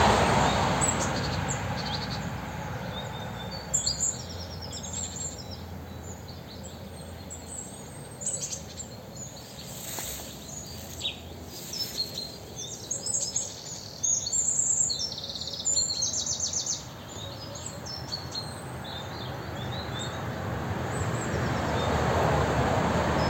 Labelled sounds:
Great Tit (Parus major)